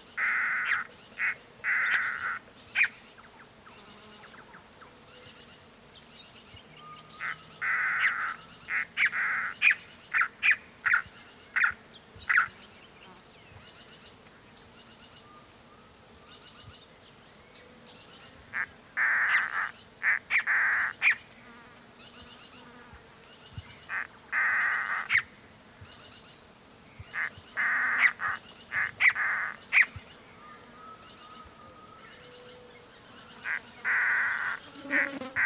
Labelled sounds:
Mato Grosso Antbird (Cercomacra melanaria)
- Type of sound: duet